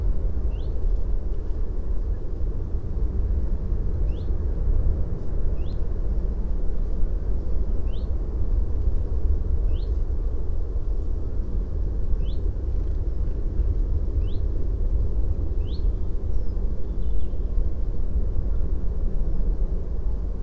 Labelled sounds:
Common Chiffchaff (Phylloscopus collybita)
- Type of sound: call
- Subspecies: collybita
- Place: Tacumshin Lake (East End), County Wexford, Ireland
- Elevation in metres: 0
- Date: 2023-01-02 16:30